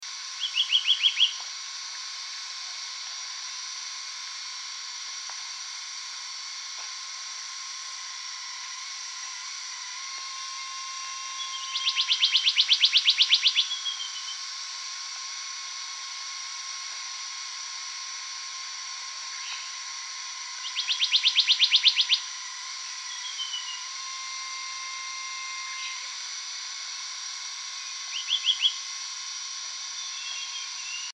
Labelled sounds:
Black-naped Monarch (Hypothymis azurea)
- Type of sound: song
- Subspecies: azurea
- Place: Mindanao: Bislig; PICOP, Philippines
- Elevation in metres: 100
- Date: 2010-04-20